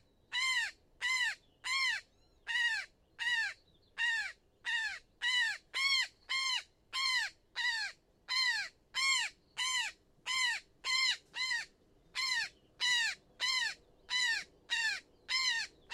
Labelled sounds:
Brown Jay (Psilorhinus morio)
- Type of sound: call